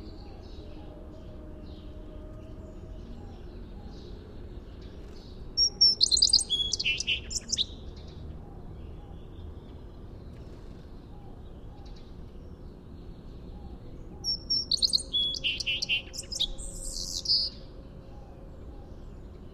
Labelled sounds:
Song Sparrow (Melospiza melodia)
- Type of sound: song